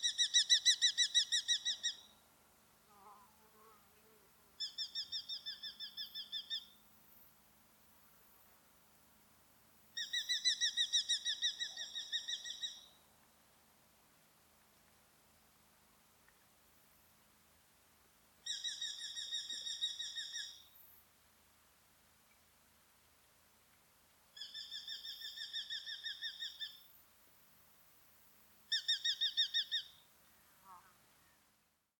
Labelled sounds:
Eurasian Hobby (Falco subbuteo)